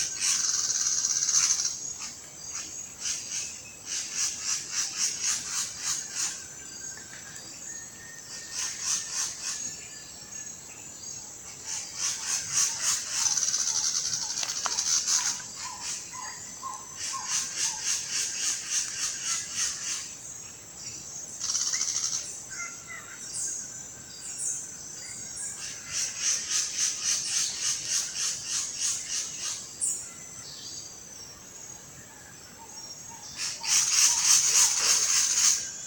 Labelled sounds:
Red-throated Ant Tanager (Habia fuscicauda)
- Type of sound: call